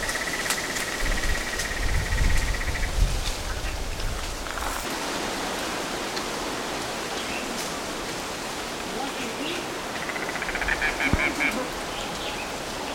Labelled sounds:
Mangrove Cuckoo (Coccyzus minor)
- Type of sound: call